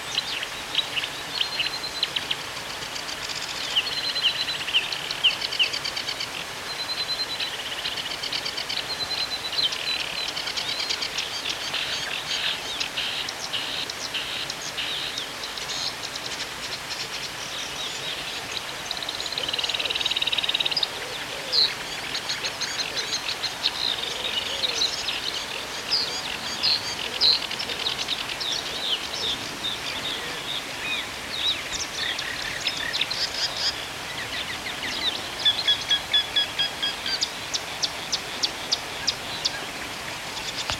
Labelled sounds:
Marsh Warbler (Acrocephalus palustris)
- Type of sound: song